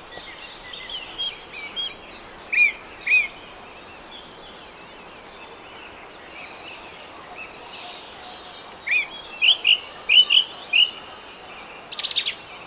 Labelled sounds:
Song Thrush (Turdus philomelos)
- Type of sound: song